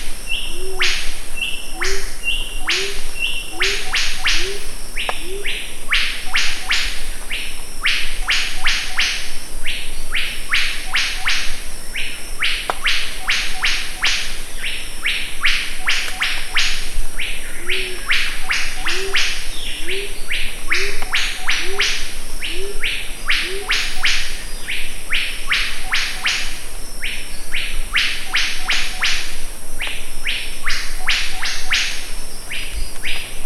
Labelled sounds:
Oriole Whistler (Pachycephala orioloides)
- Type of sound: song